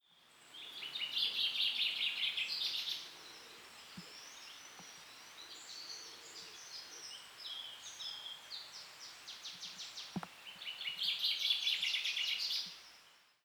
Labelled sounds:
Common Chaffinch (Fringilla coelebs)
- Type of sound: song
- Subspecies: canariensis
- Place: Anaga (near San Cristóbal de La Laguna), Santa Cruz de Tenerife, Canarias, Spain
- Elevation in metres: 750
- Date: 2016-04-12 09:30
- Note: ZOOM H2n ; High Pass Filter 1500Hz 6db